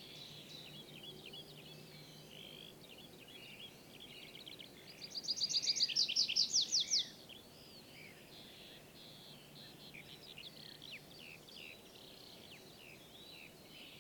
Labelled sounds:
Tree Pipit (Anthus trivialis)
- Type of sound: song